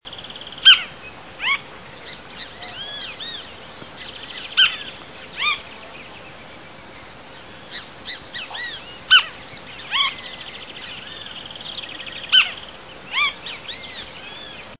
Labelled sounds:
Plain-crowned Spinetail (Synallaxis gujanensis)
- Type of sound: song
- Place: Weg naar zee, Suriname
- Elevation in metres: 1
- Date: 1984-01-14